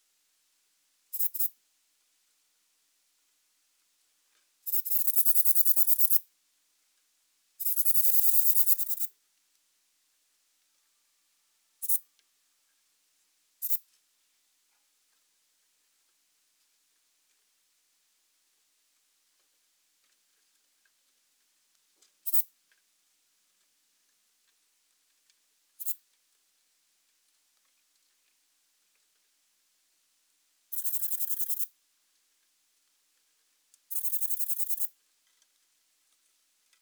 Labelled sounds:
Catalan Saddle Bush-cricket (Sorapagus catalaunicus)
- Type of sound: calling song, rivalry song
- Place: Arrondissement de Prades (near Osséja), Pyrénées-Orientales, Occitanie, France
- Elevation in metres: 1400
- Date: 2023-07-20 09:00